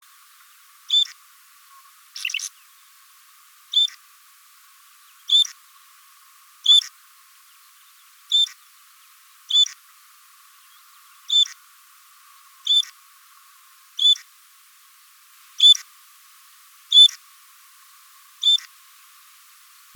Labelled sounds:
Steppe Grey Shrike (Lanius pallidirostris)
- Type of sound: call, song
- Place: Yrgyz District, Aktobe, Kazakhstan
- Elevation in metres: 120
- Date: 2014-04-28 18:30